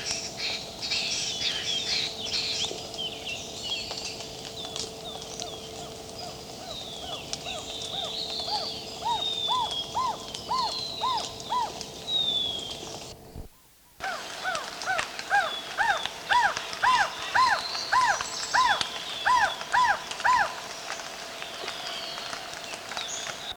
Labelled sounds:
Ecuadorian Trogon (Trogon mesurus)
- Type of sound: song